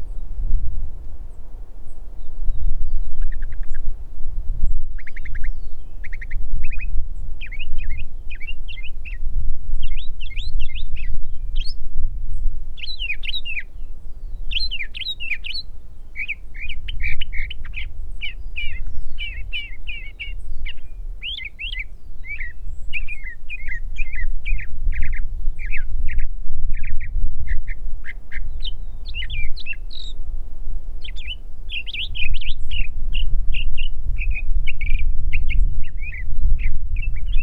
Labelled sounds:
Northern Mockingbird (Mimus polyglottos)
- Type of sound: song